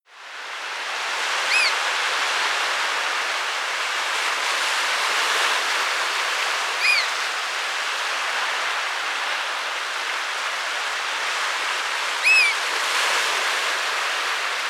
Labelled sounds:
Black Oystercatcher (Haematopus bachmani)
- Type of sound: call
- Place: Salt Creek Recreation Area, Port Angeles, Clallam County, Washington, United States
- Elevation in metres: 10
- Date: 2022-09-16 07:30